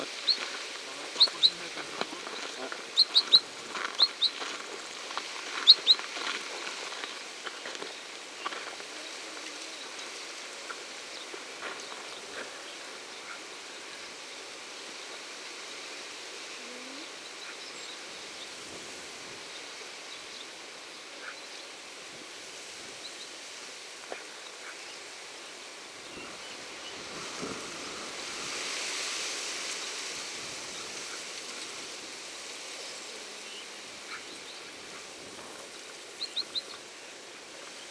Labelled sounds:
Long-tailed Rosefinch (Carpodacus sibiricus)
- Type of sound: call
- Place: Ivolginsky District, Buryatiya Republits, Russian Federation
- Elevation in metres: 500
- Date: 2019-06-24 06:00